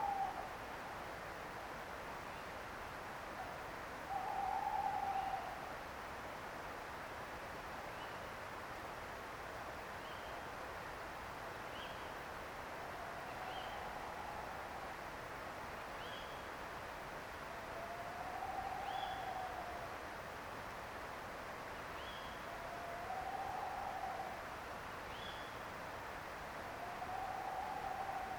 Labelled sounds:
Tawny Owl (Strix aluco)
- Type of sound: song